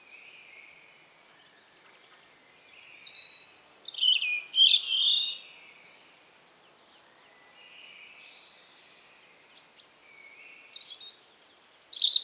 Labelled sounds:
European Robin (Erithacus rubecula)
- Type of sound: song